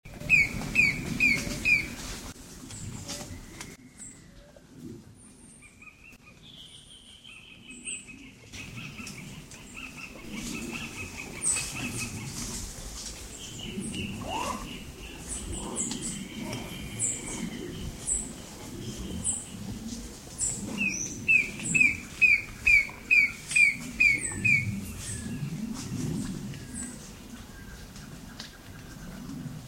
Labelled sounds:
Narrow-billed Antwren (Formicivora iheringi)
- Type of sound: song
- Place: Boa Nova, BA - dry forest, Brazil
- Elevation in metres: 650
- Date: 2014-01-16 08:30